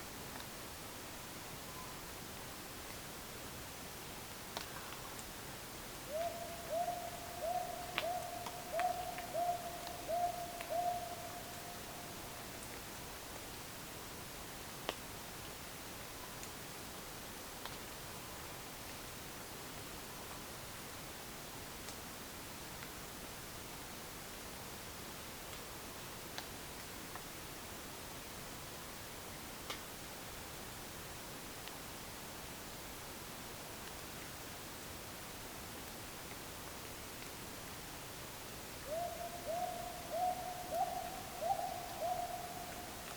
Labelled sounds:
Northern Boobook (Ninox japonica)
- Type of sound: song